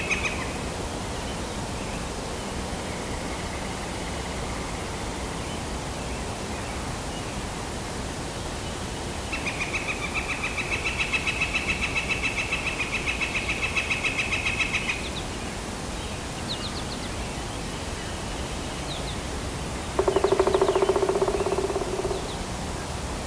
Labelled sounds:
Pileated Woodpecker (Dryocopus pileatus)